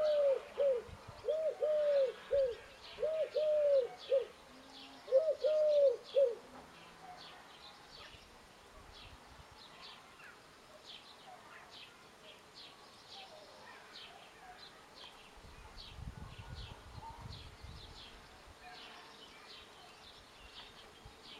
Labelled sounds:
Eurasian Collared Dove (Streptopelia decaocto)
- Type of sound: song